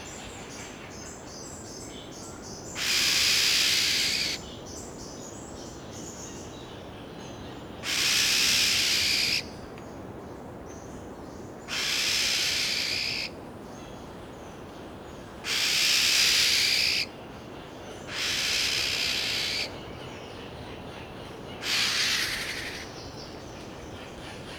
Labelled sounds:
Seychelles Magpie-Robin (Copsychus sechellarum)
- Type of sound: call